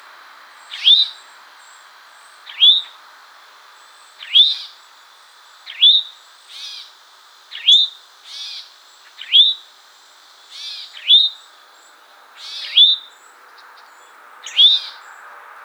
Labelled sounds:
Eastern Towhee (Pipilo erythrophthalmus)
- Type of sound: call
- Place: Jamaica Bay Wildlife Refuge, Queens, New York, United States
- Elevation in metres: 0
- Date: 2017-07-31 09:49
- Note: An Eastern Towhee constantly gave the "chewink" (or "drink!") part of its song. But just that first note, never "your teeeeeeea!" The bird went on like this for at least 5 minutes, never really pausing